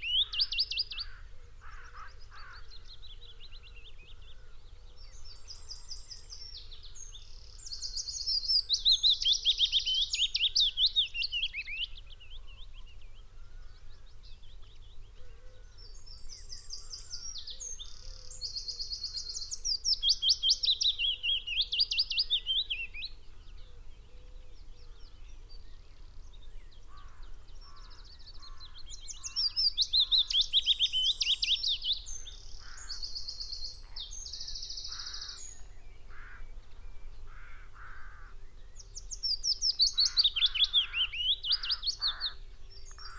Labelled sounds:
Willow Warbler (Phylloscopus trochilus)
- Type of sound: song